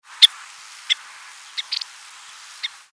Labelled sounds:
Pampas Meadowlark (Leistes defilippii)
- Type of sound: call
- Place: Bahia Blanca, Buenos Aires, Argentina
- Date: 1999-12-11